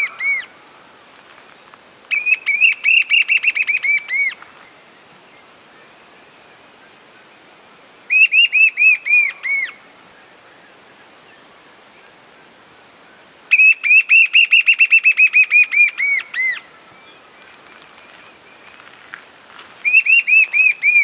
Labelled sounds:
Narrow-billed Woodcreeper (Lepidocolaptes angustirostris)
- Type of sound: song